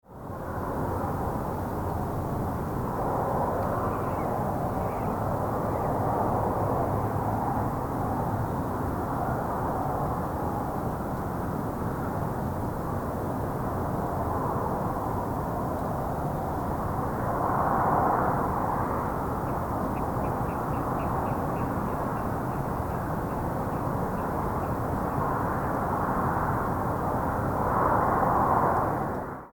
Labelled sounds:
Water Rail (Rallus aquaticus)
- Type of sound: flight call, nocturnal flight call
- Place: Helsinki, Helsinki, Uusimaa, Finland
- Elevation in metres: 40
- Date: 2019-04-23 01:47